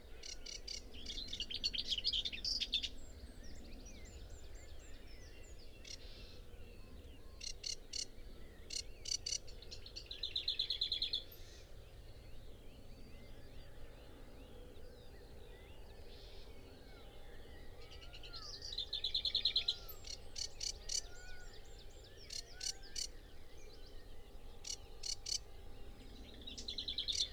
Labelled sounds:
Sedge Warbler (Acrocephalus schoenobaenus)
- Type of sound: song